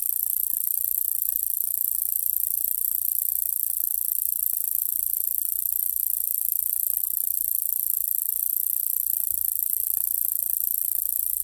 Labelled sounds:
Heath Bushcricket (Gampsocleis glabra)
- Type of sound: calling song